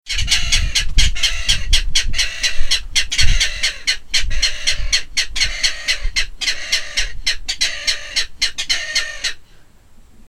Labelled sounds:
Mangrove Rail (Rallus longirostris)
- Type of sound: song
- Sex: female, male
- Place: Rio Salsa, Canavieiras, Bahia, Brazil
- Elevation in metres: 5
- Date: 2010-01-29 09:00
- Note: A couple calls after playback. We recorded by canoe